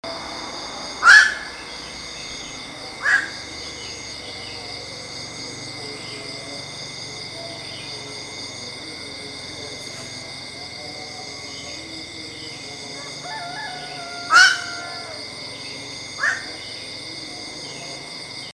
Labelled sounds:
Black-crowned Night Heron (Nycticorax nycticorax)
- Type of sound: call
- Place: Bulusan, Tembalang, Kota Semarang, Jawa Tengah, Indonesia
- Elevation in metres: 190
- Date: 2017-06-21 04:46